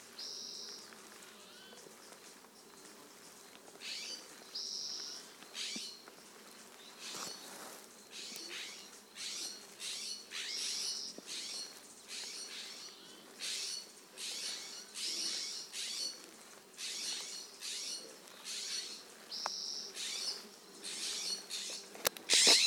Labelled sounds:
California Scrub Jay (Aphelocoma californica)
- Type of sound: call